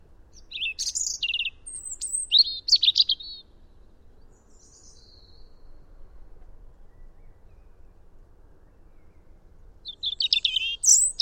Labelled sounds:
European Robin (Erithacus rubecula)
- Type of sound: song
- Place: F44 - LA-CHAPELLE-SUR-ERDRE, center, France
- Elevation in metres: 30
- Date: 2016-01-01 07:00
- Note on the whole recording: wildtronics, duet